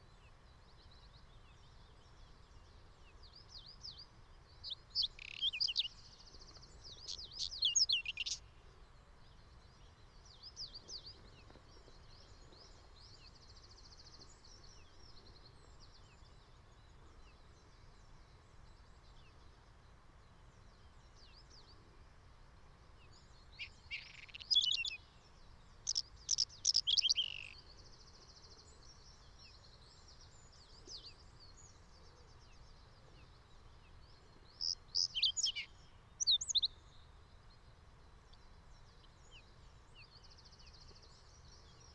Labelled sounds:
Whinchat (Saxicola rubetra)
- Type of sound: song